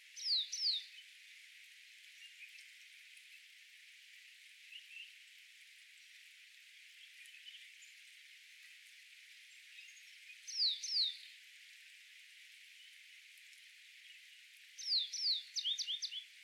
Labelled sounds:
African Pied Wagtail (Motacilla aguimp)
- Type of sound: call